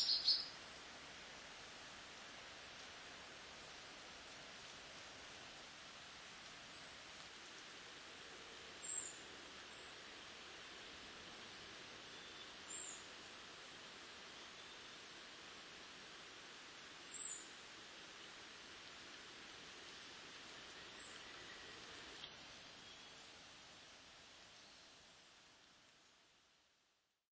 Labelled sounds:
Black-backed Tanager (Stilpnia peruviana)